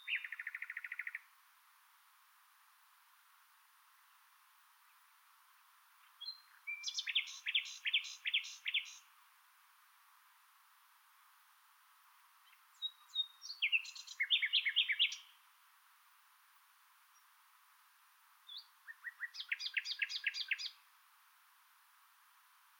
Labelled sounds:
Common Nightingale (Luscinia megarhynchos)
- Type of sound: song